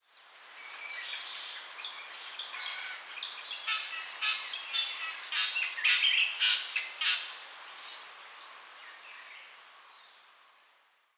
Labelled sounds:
Hair-crested Drongo (Dicrurus hottentottus)
- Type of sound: call
- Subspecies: hottentottus
- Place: Phahom slope forest, Vientiane Province, Laos
- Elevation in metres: 800
- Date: 2023-04-17 07:15